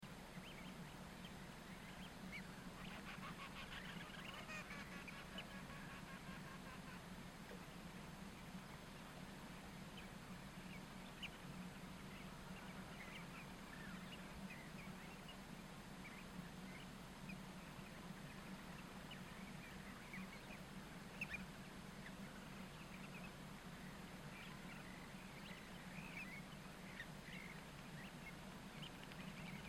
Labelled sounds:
Pink-eared Duck (Malacorhynchus membranaceus)
- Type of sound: call
- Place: Point Wilson, Victoria, Australia
- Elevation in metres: 0
- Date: 2015-06-14 13:00
- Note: A flock of birds calling from a wetland